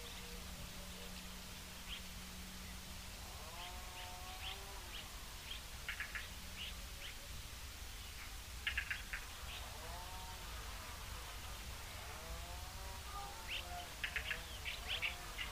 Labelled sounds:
European Roller (Coracias garrulus)
- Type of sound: call